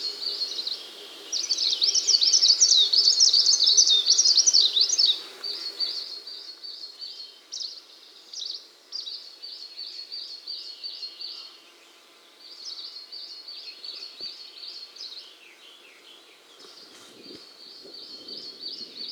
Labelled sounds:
Two-barred Warbler (Phylloscopus plumbeitarsus)